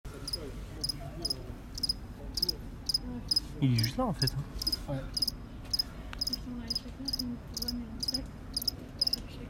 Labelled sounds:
House cricket (Acheta domesticus)
- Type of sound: song
- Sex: male
- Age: adult
- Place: 9, rue du Dr Finlay, Paris XV, Île-de-France, France
- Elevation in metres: 30
- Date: 2020-06-28 22:30